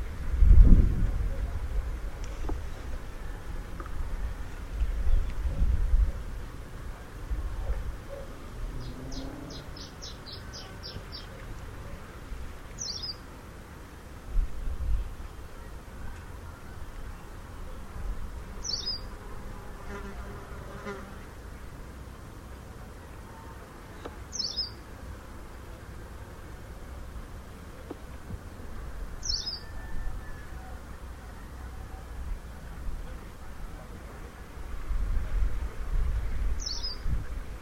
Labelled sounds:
Berthelot's Pipit (Anthus berthelotii)
- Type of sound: song